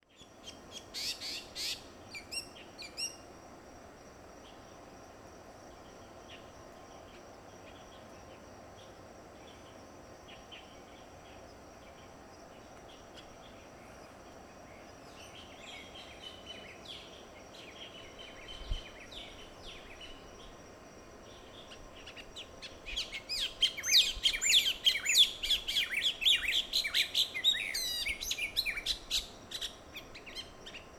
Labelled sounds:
Bronzed Drongo (Dicrurus aeneus)
- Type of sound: song
- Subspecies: braunianus
- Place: Fongde Village, Shanshang Township, Tainan County, Taiwan
- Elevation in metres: 40
- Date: 2012-12-26 09:28
- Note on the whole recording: Three individuals singing side by side and mostly in the same time which sounds potentially like a duet. Target very near, less than 10m. There's also another pair in the background, around 50-100m singing